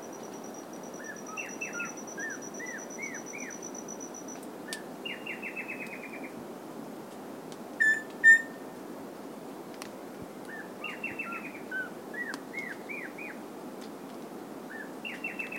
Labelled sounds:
Rufous-breasted Antthrush (Formicarius rufipectus)
- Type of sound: song